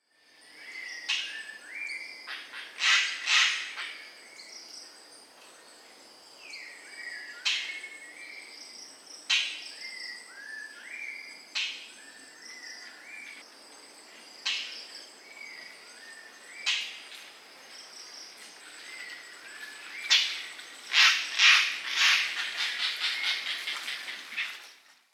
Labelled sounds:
Oriental Dollarbird (Eurystomus orientalis)
- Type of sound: call
- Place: Ko Tarutao, Tarutao National Marine Park, Thailand
- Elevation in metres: 20
- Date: 2016-04-17 17:30